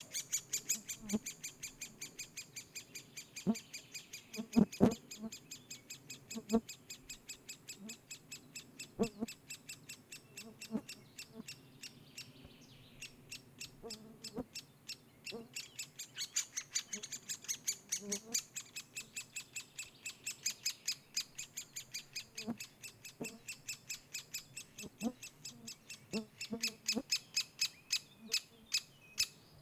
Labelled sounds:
Lesser Spotted Woodpecker (Dryobates minor)
- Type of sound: alarm call
- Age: adult
- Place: Bradziacin, Malarycki rajon, Brest Region, Belarus
- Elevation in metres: 160
- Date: 2016-06-13 09:04
- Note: Adult bird with juveniles in the nesting cavity